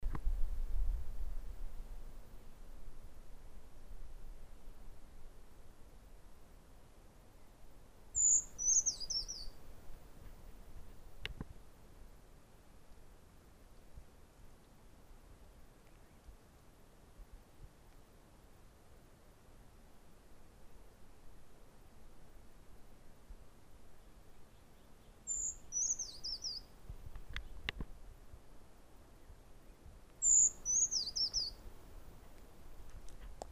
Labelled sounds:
Brown Creeper (Certhia americana)
- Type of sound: song
- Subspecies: albescens
- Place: Upper Ramsey Canyon, Cochise County, Arizona, United States
- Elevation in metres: 2000
- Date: 2016-04-29 10:00